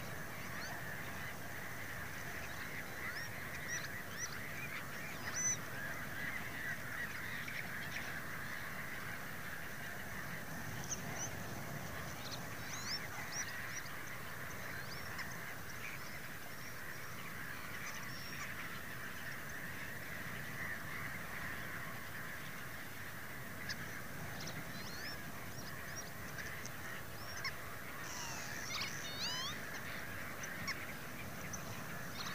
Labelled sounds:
Northern Lapwing (Vanellus vanellus)